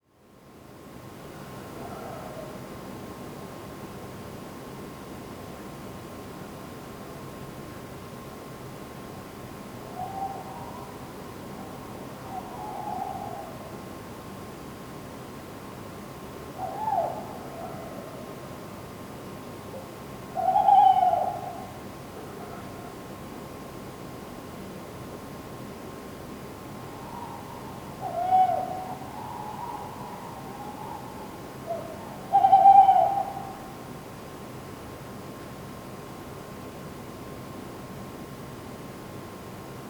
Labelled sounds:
Tawny Owl (Strix aluco)
- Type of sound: song
- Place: Urbanização Mato Santo Espírito, Tavira, Faro, Portugal
- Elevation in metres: 30
- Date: 2020-09-04 03:08